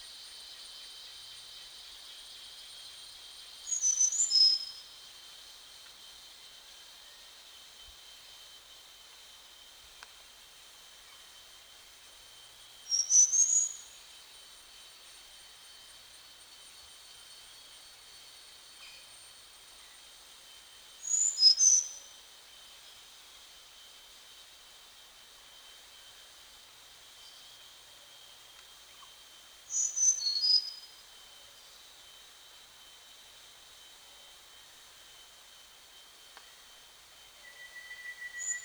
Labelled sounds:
Rufous-chested Flycatcher (Ficedula dumetoria)
- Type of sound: song